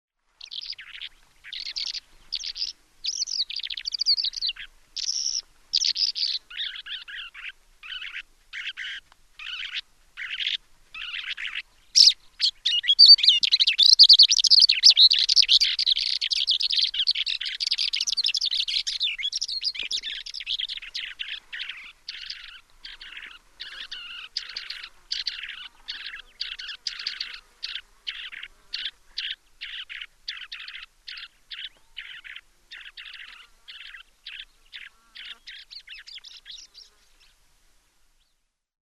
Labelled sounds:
Turkestan Short-toed Lark (Alaudala heinei)
- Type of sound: song
- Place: Taukum desert, Kazakhstan
- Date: 2023-05-25 20:30